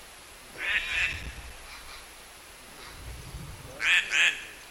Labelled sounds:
Palawan Crow (Corvus pusillus)
- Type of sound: call
- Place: Sabang, Palawan, Philippines
- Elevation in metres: 110
- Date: 2015-01-29 10:00